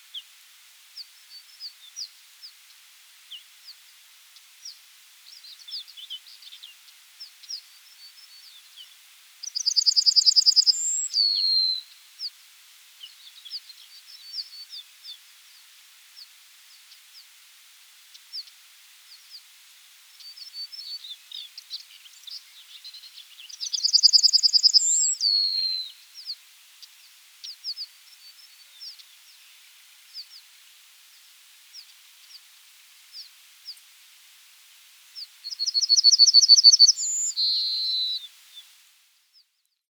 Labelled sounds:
Pine Bunting (Emberiza leucocephalos)
- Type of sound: song